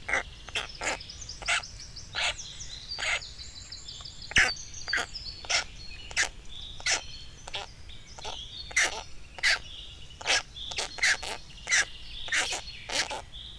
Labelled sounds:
Black Stork (Ciconia nigra)